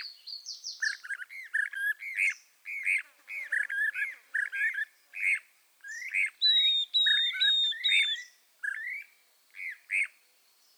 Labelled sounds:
Northern Beardless Tyrannulet (Camptostoma imberbe)
- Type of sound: call